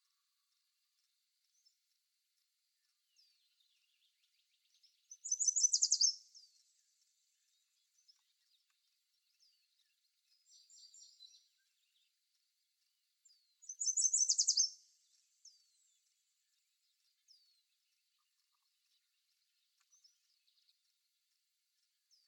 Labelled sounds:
American Yellow Warbler (Setophaga aestiva)
- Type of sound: song